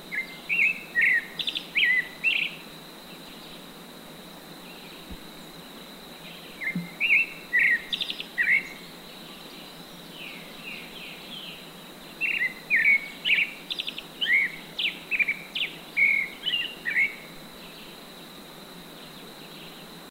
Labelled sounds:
Pale-breasted Thrush (Turdus leucomelas)
- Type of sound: song